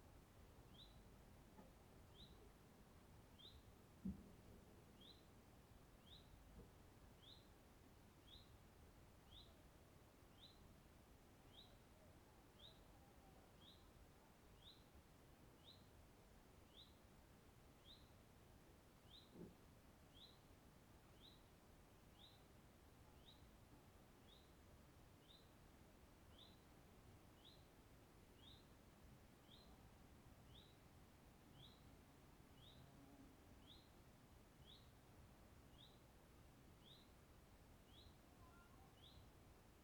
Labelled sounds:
Common Chiffchaff (Phylloscopus collybita)
- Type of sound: call